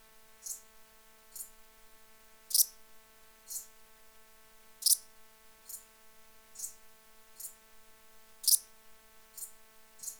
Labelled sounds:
Psorodonotus specularis